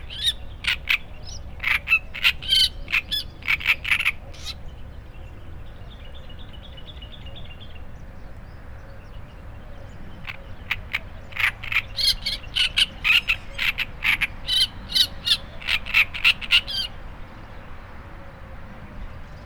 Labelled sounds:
Great Reed Warbler (Acrocephalus arundinaceus)
- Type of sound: song